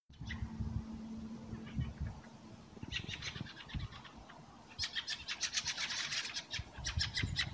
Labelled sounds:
Fieldfare (Turdus pilaris)
- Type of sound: call, flight call
- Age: adult
- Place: Prnjavor, Općina Oprisavci, Brodsko-posavska županija, Croatia
- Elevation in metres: 80
- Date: 2020-03-15 10:00